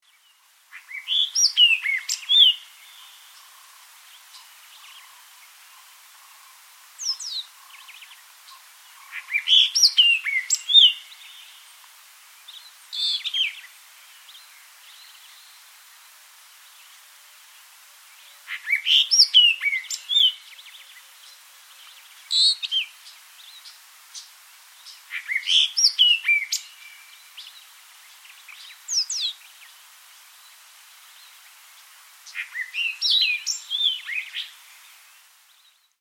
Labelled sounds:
Cape Rock Thrush (Monticola rupestris)
- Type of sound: song
- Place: Kowie River valley, Bathurst District, Eastern Cape, South Africa
- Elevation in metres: 110
- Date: 2020-08-08 08:48